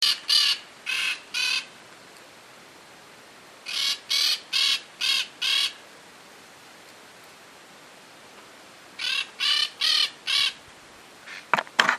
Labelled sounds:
Peach-fronted Parakeet (Eupsittula aurea)
- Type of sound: song
- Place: Porto Estrela, Mato Grosso, Brazil
- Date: 2017-07-20 08:00